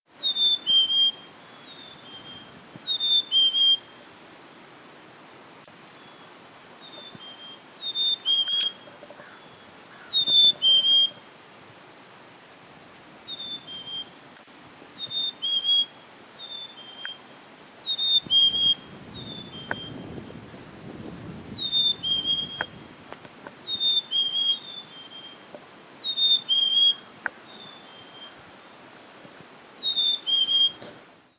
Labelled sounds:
Black-capped Chickadee (Poecile atricapillus)
- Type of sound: song
- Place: Powderhorn Park, Minneapolis, Hennepin, Minnesota, United States
- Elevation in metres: 250
- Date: 2011-01-08 10:48
- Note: Calling from directly above me in a pine tree in an urban park